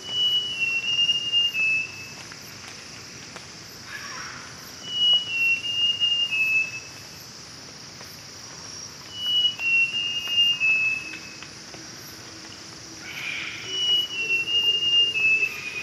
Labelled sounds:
Rusty Mouse-warbler (Origma murina)
- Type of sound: song